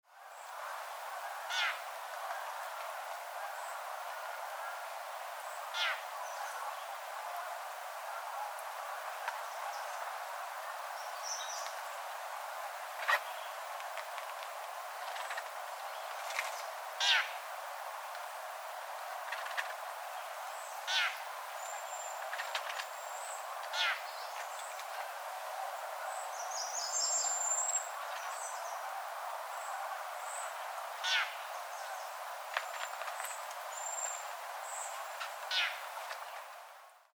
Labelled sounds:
Yellow-breasted Chat (Icteria virens)
- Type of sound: call
- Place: Revelstoke, Columbia-Shuswap, British Columbia, Canada
- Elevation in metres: 440
- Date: 2017-08-18 10:00